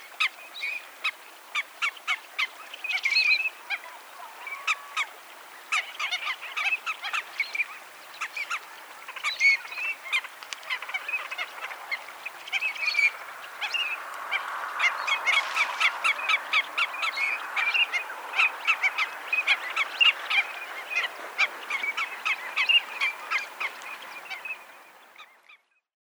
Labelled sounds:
Yellow-billed Teal (Anas flavirostris)